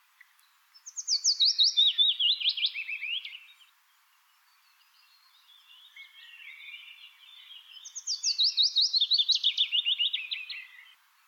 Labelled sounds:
Willow Warbler (Phylloscopus trochilus)
- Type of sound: song
- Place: Neustadt bei Coburg, Oberfranken, Bayern, Germany
- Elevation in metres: 340
- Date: 2022-06-01 08:00